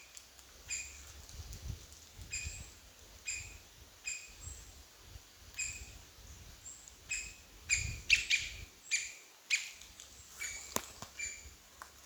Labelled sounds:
White-backed Woodpecker (Dendrocopos leucotos)
- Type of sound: call
- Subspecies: lilfordi
- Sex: female
- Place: Larrau, Pyrénées-Atlantiques, Nouvelle-Aquitaine, France
- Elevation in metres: 1200
- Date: 2020-08-08 14:00